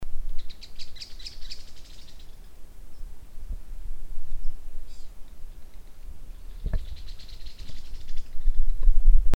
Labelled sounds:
Necklaced Spinetail (Synallaxis stictothorax)
- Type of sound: song
- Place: Subida Alta, Isla Puná, Ecuador
- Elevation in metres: 10
- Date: 2016-07-15 08:30
- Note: Two individuals in dense, scrubby vegetation, after territorial dispute